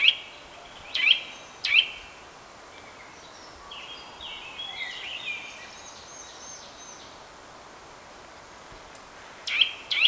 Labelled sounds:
Eurasian Nuthatch (Sitta europaea)